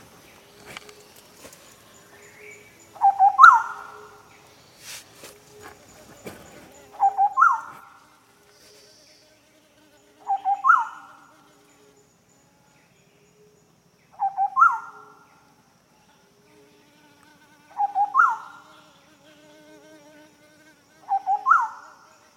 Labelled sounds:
Large Scimitar Babbler (Erythrogenys hypoleucos)
- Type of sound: call
- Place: Phu Chong Na Yoi National Park, Thailand
- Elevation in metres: 240
- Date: 2021-06-23 10:00